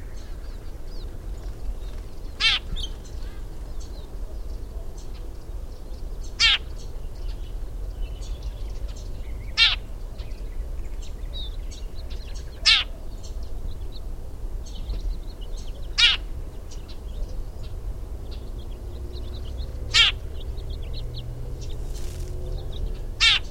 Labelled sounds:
Black-vented Oriole (Icterus wagleri)
- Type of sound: song